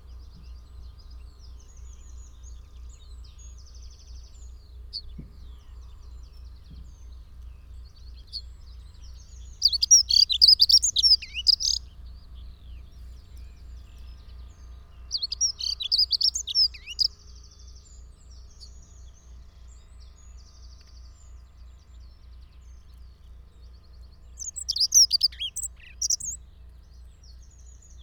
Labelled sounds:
Dunnock (Prunella modularis)
- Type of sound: song